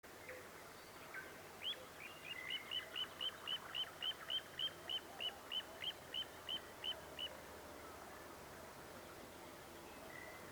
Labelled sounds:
Little Ringed Plover (Charadrius dubius)
- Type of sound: call
- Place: Mariinsko-Posadskiy rayon, Chuvashia, Russian Federation
- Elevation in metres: 50
- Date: 2023-05-17 02:30